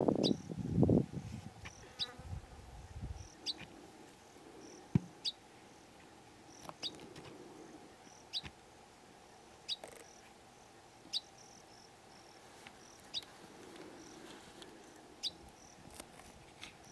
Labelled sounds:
Bocage's Sunbird (Nectarinia bocagii)
- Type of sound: call, flight call
- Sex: male
- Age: adult
- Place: Galanga (near Capacata), Londuimbale, Huambo, Angola
- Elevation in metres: 1600
- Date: 2022-10-24 14:30
- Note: Male calling in response to playback call of a Bronze Sunbird, as no previous recordings of Bocage's Sunbird were available. Flight call from banana palm to banana palm was observed as identical to contact call uttered from top of banana palm leaf. Female also observed in vicinity